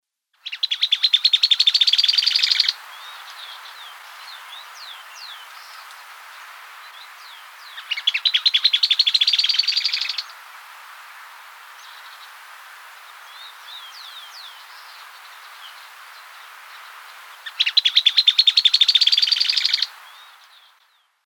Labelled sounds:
Dusky-tailed Canastero (Pseudasthenes humicola)
- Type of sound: song
- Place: Los Molles, V Region, Chile